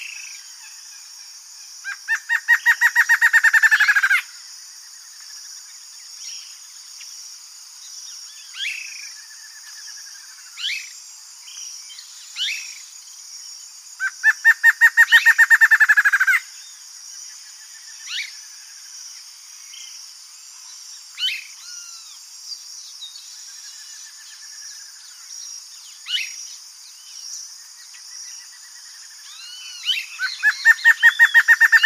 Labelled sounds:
Chestnut-backed Antshrike (Thamnophilus palliatus)
- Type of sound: song
- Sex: male
- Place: Reserva Ecológica de Guapi Açu (REGUA), RJ, Brazil
- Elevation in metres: 30
- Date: 2015-10-25 10:30